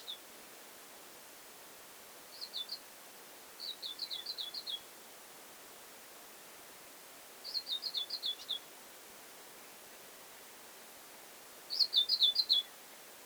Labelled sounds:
Common Whitethroat (Curruca communis)
- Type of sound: song